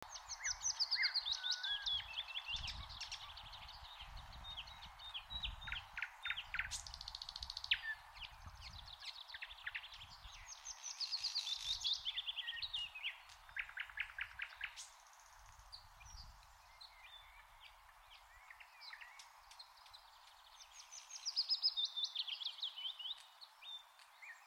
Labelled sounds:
Thrush Nightingale (Luscinia luscinia)
- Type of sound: song
- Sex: male
- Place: Jerikonmäki, Kirkkonummi, Uusimaa, Finland
- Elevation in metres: 40
- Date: 2015-05-09 06:56